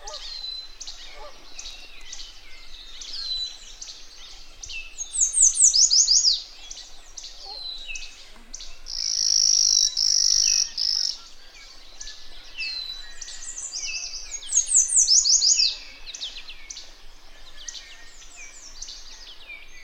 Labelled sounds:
Clay-colored Sparrow (Spizella pallida)
- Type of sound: song